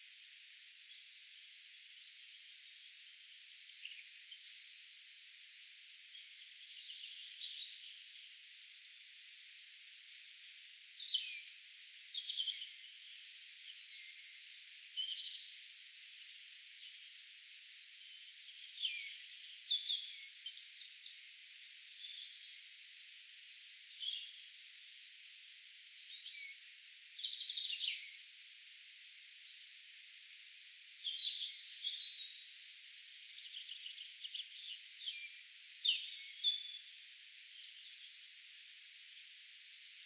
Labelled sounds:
European Robin (Erithacus rubecula)
- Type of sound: song